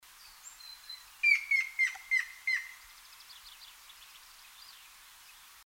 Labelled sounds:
Grey-headed Woodpecker (Picus canus)
- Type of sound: call
- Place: Garmisch-Partenkirchen (near Murnau), Oberbayern, Bayern, Germany
- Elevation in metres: 600
- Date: 2017-05-23 07:00